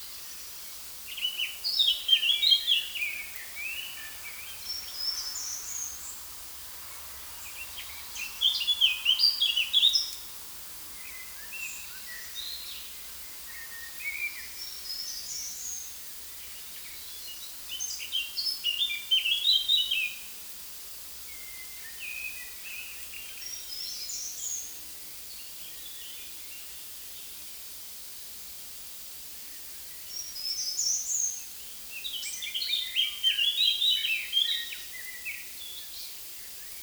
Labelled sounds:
Eurasian Blackcap (Sylvia atricapilla)
- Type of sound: song
- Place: Galez, Hautes-Pyrénées, Occitanie, France
- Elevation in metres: 480
- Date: 2021-05-12 08:25